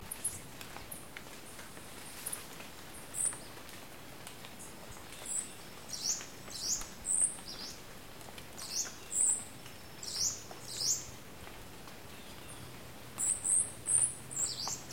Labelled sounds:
Choco Warbler (Myiothlypis chlorophrys)
- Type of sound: call, song
- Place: San Francisco - Montaña entre Mashpi - Pachijal 0°6'42.66''N 78°54'9.85''O, Ecuador
- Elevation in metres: 1200
- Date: 2012-07-03 14:26
- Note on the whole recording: 2 -3 individuals